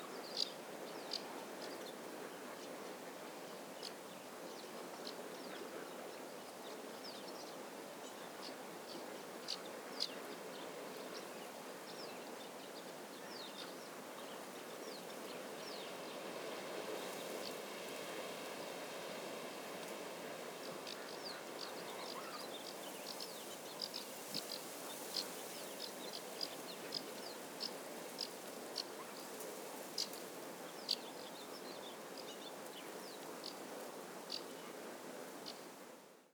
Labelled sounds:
Rock Martin (Ptyonoprogne fuligula)
- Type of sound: flight call